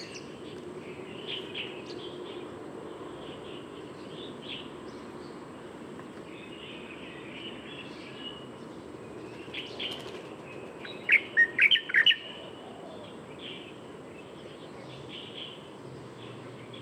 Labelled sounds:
Light-vented Bulbul (Pycnonotus sinensis)